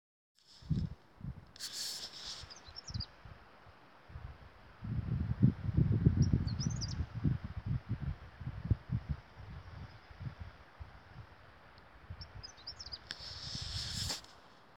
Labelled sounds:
Plain Leaf Warbler (Phylloscopus neglectus)
- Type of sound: song
- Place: Shahrud, Semnan Province, Iran
- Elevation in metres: 2300
- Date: 2020-05-05 10:00